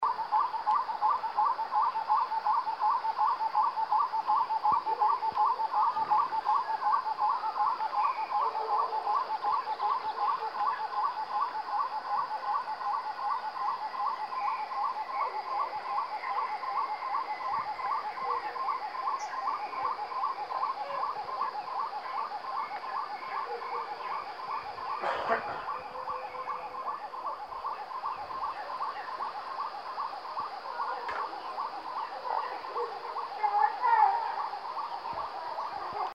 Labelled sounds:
Spot-winged Wood Quail (Odontophorus capueira)
- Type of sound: song
- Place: São Luís do Paraitinga, SP, Brazil
- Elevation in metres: 1100
- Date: 2010-09-04 17:15
- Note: Reserva Guainumbi area